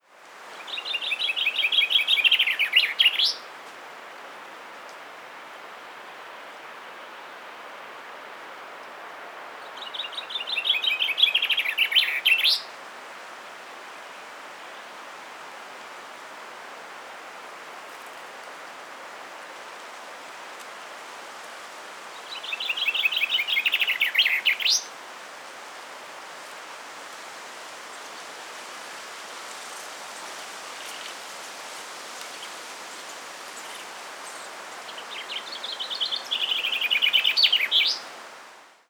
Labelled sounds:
Common Chaffinch (Fringilla coelebs)
- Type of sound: song
- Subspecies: maderensis
- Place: Madeira, Madeira, Portugal
- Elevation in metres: 550
- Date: 2016-05-02 16:55
- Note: Same bird as XC316405, XC316406, XC316408, XC316411 and XC316414 . High-pass filtered (1500Hz, 6dB)